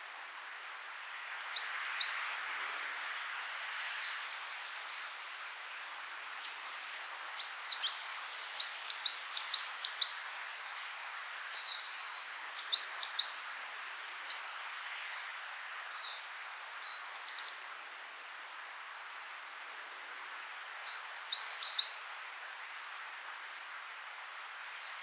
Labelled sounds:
Coal Tit (Periparus ater)